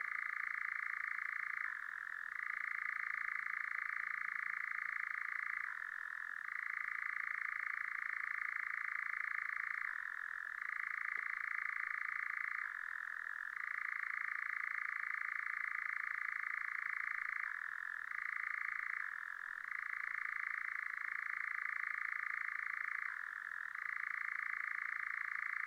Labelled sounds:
European Nightjar (Caprimulgus europaeus)